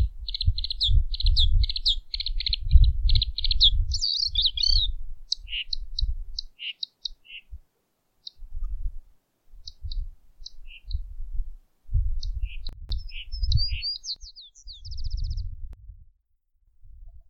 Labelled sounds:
Bluethroat (Luscinia svecica)
- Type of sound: song